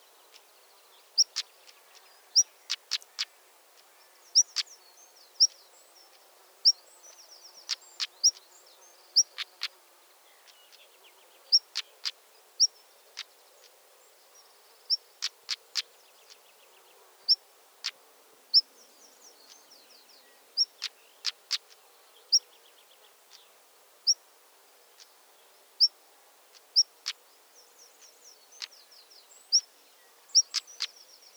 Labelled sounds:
European Stonechat (Saxicola rubicola)